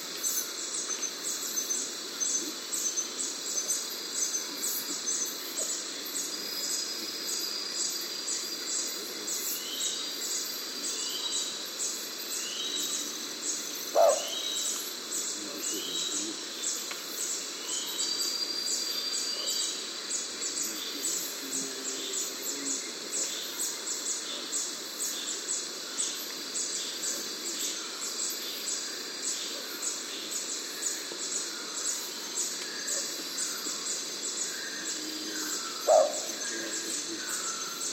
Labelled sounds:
Moluccan Scops Owl (Otus magicus)
- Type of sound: call